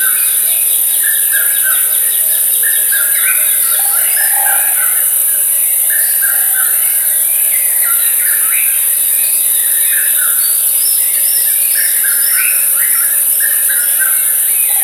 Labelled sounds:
Red-chested Cuckoo (Cuculus solitarius)
- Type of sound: song